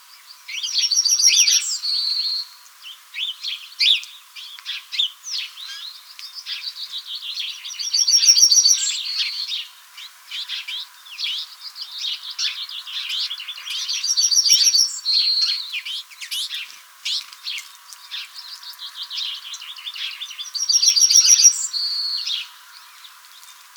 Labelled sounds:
Yellowhammer (Emberiza citrinella)
- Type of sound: song